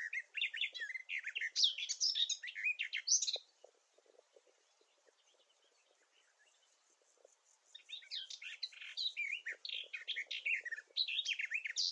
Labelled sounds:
Garden Warbler (Sylvia borin)
- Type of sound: song